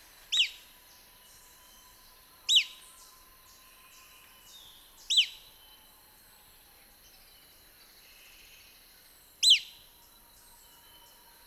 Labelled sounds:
Yellow-throated Spadebill (Platyrinchus flavigularis)